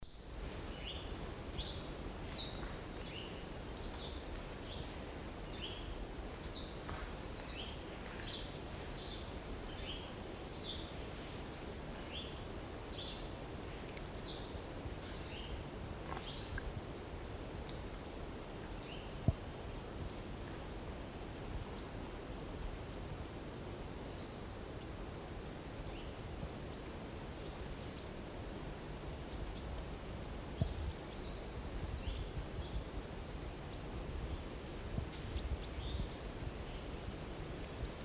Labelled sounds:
Cassin's Vireo (Vireo cassinii)
- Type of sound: song
- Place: Moorecroft Regional Park, Nanoose Bay, British Columbia, Canada
- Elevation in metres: 0
- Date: 2019-08-05 09:30